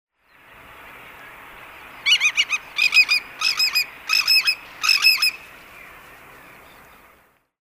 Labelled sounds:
Willet (Tringa semipalmata)
- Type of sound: flight call
- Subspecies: inornata
- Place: J Street Marina, Chula Vista, San Diego Co, California, United States
- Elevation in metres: 0
- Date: 2019-07-05 06:46
- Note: one flying away